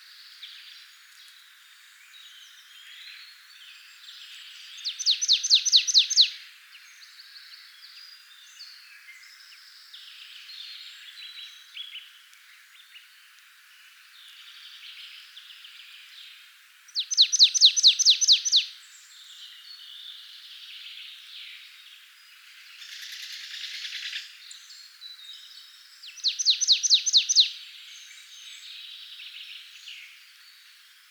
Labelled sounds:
Marsh Tit (Poecile palustris)
- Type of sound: song